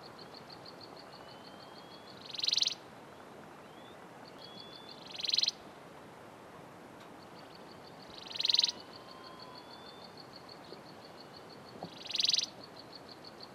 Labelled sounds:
Grey-backed Cisticola (Cisticola subruficapilla)
- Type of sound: call